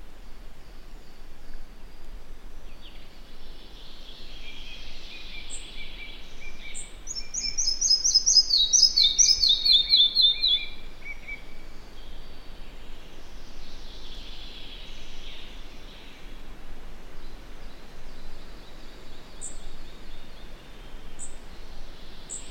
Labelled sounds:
Red-breasted Flycatcher (Ficedula parva)
- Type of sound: song